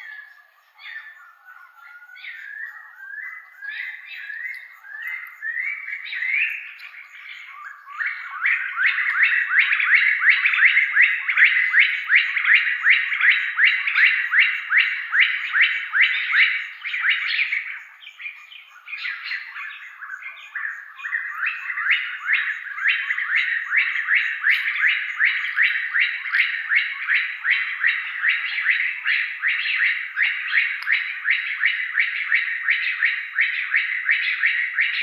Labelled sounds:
Stone Partridge (Ptilopachus petrosus)
- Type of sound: song